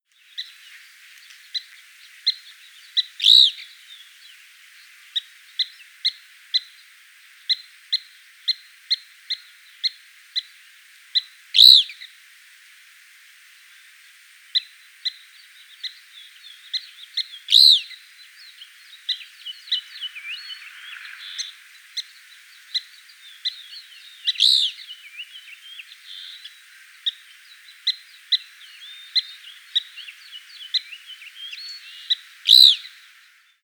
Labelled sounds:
Couch's Kingbird (Tyrannus couchii)
- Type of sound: call, song
- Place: Texas: Kinney County; Brackettville, Fort Clark, United States
- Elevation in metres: 340
- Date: 2015-05-03 13:00
- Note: tree top in residential area; Field Number: TX2015 JRS 14